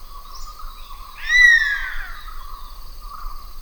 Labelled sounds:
Crested Serpent Eagle (Spilornis cheela)
- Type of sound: call
- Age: adult
- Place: Wayanad (near Tholpetty), Wayanad, Kerala, India
- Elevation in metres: 850
- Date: 2022-11-15 16:00
- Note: Call from a perch